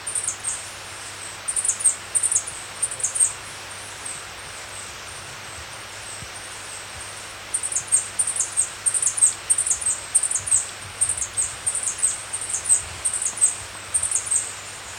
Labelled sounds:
Violet-headed Hummingbird (Klais guimeti)
- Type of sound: song